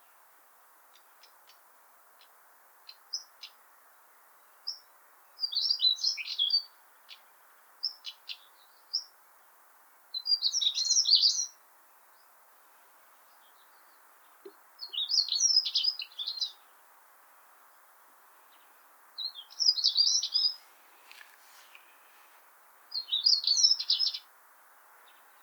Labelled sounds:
European Stonechat (Saxicola rubicola)
- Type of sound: call, song
- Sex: male
- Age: adult
- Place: Raistinger Wiesen, near Raisting, Oberbayern, Bayern, Germany
- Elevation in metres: 550
- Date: 2022-03-29 07:08
- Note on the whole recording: Two Stonechats sing mostly in the bushes which accompanies a little graven at the border of the Whinchat protection area. The Whinchats arn't still back